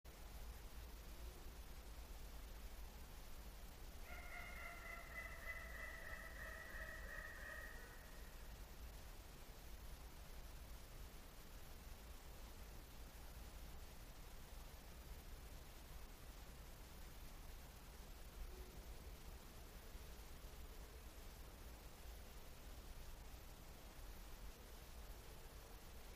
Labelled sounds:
Eurasian Eagle-Owl (Bubo bubo)
- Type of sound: call, song
- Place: Halenkovice, pod kopcem (near Halenkovice), Zlín, Zlínský kraj, Czech Republic
- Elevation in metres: 260
- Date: 2021-11-06 04:16